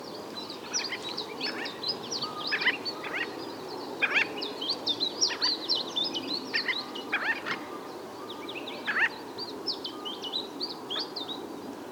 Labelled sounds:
Gull-billed Tern (Gelochelidon nilotica)
- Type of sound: call
- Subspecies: nilotica
- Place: Aquoel, Kazakhstan
- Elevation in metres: 180
- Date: 2011-04-14 07:03